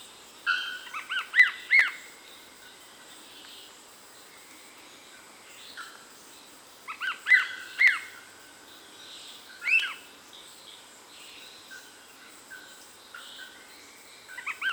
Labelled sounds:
Greyish Mourner (Rhytipterna simplex)